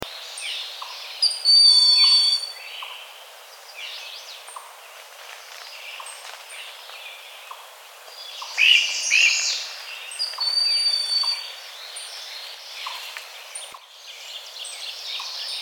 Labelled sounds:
Broad-winged Hawk (Buteo platypterus)
- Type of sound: call
- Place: Tamarac NWR, Becker Co., Minnesota, United States
- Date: 2007-06-14 10:20